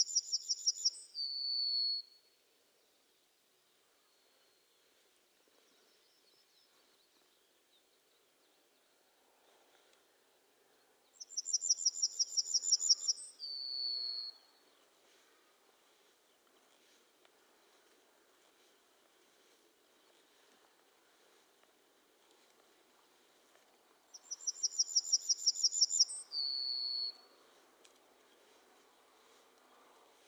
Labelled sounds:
Pine Bunting (Emberiza leucocephalos)
- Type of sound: song